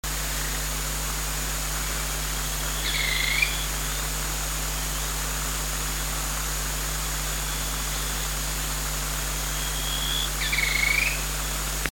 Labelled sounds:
Johannes's Tody-Tyrant (Hemitriccus iohannis)
- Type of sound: song
- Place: Madre Selva II, Rio Orosa, Loreto, Peru
- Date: 1996-08-03
- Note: initially ID'd as double-banded pygmy-tyrant